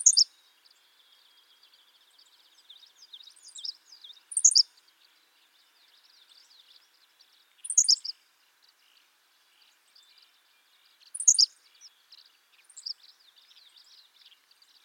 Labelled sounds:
Henslow's Sparrow (Centronyx henslowii)
- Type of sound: song